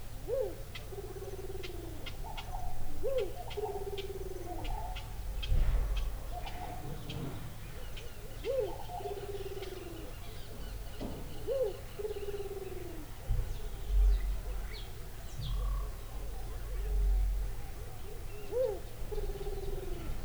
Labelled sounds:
Mourning Collared Dove (Streptopelia decipiens)
- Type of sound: song
- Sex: male
- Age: adult
- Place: Bahr Rosa, Barh Azoum, Salamat, Chad
- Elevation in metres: 420
- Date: 2024-02-10 06:50